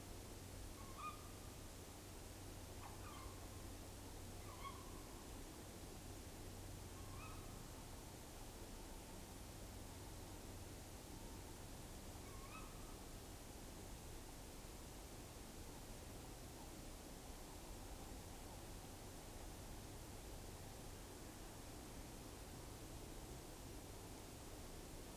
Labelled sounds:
Tawny Owl (Strix aluco)